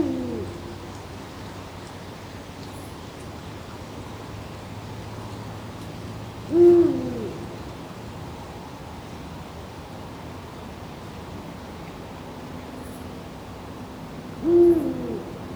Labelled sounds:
Eurasian Eagle-Owl (Bubo bubo)
- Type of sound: song